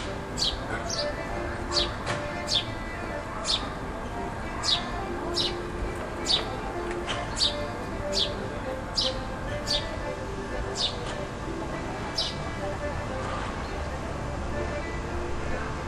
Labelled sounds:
House Sparrow (Passer domesticus)